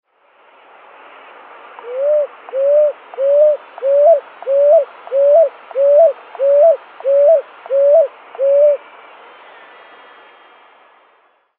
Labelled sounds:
Picui Ground Dove (Columbina picui)
- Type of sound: song
- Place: Argentina San Javier, Santa Fe, Argentina
- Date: 2006-03-26